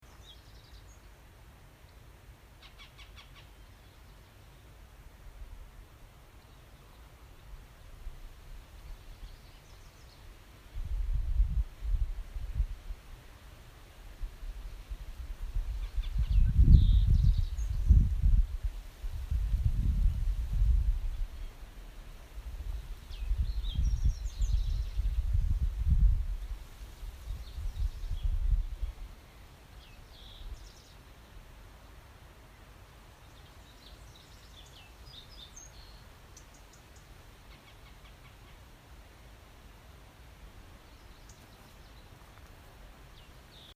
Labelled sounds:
Northern Harrier (Circus hudsonius)
- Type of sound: alarm call, call, flight call
- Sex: male
- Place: Chicken Creek, Pine Forest Range, Humboldt County, Nevada, United States
- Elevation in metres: 2100
- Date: 2016-06-12 11:00
- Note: Male flying about 70'overhead and chasing a Golden Eagle. Above an aspen dominated riparian valley flanked by dry, rocky sagebrush slopes